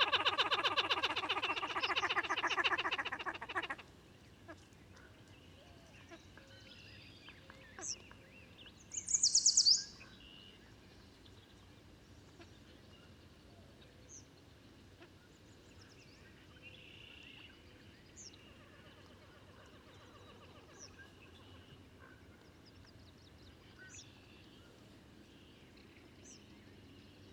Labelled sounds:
Pied-billed Grebe (Podilymbus podiceps)